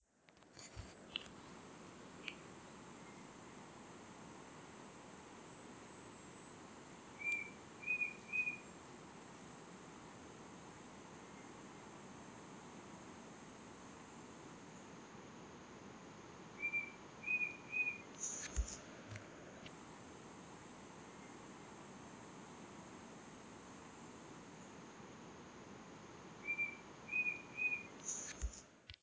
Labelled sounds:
White-bellied Antpitta (Grallaria hypoleuca)
- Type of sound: song
- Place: Patoyaco San Francisco, Putumayo, Colombia
- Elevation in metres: 1700
- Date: 2015-09-22 09:30